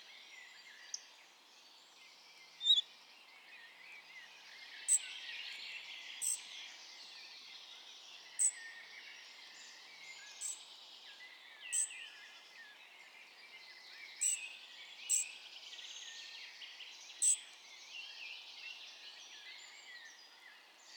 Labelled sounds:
Red-breasted Flycatcher (Ficedula parva)